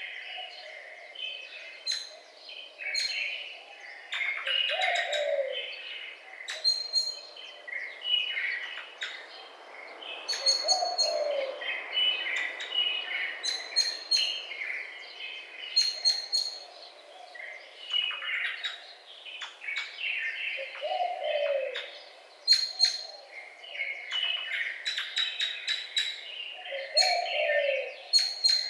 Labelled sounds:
Chinese Blackbird (Turdus mandarinus)
- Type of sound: call